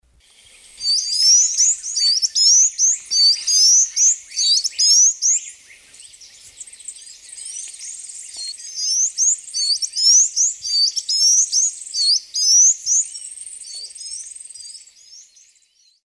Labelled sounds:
Hooded Mountain Tanager (Buthraupis montana)
- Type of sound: song
- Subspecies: cucullata
- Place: Zamora-Chinchipe: Tapichalaca reserve, Quebrada Honda, Ecuador
- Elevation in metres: 2500